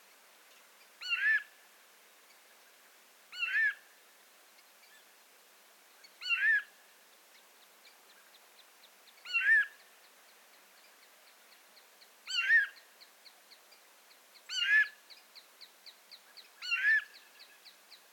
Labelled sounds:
Rufous-bellied Thrush (Turdus rufiventris)
- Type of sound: call